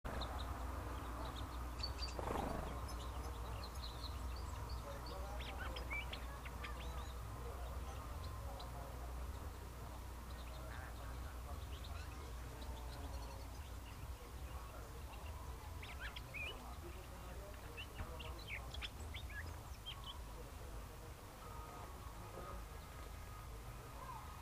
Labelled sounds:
Song Thrush (Turdus philomelos)
- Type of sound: song
- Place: refugio de la serpiente, estepa, Sevilla, Andalucía, Spain
- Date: 2015-01-10